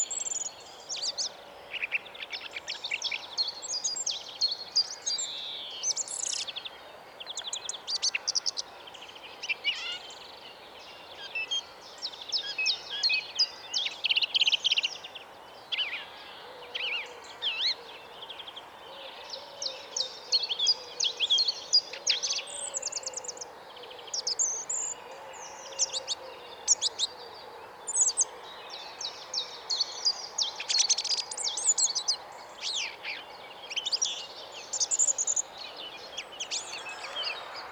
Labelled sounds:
Song Thrush (Turdus philomelos)
- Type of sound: subsong